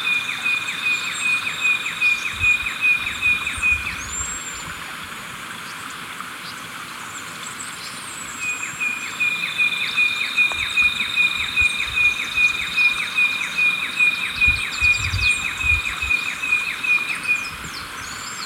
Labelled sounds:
Rufous Wren (Cinnycerthia unirufa)
- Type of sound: song